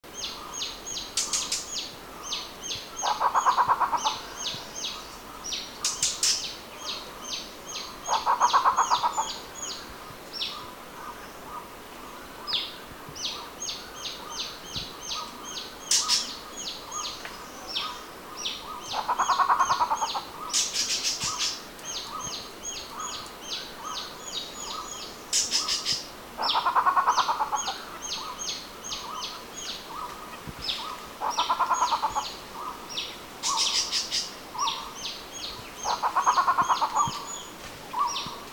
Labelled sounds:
Grey Peacock-Pheasant (Polyplectron bicalcaratum)
- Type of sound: call
- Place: Chong Yen, Mae Wong NP, Thailand
- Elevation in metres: 1340
- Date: 2014-03-07 08:30
- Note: On slope above Umphang Trail, below summit of Chong Yen